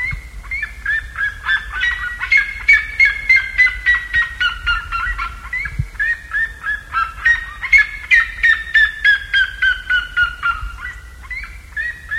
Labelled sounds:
Red-legged Seriema (Cariama cristata)
- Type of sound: call?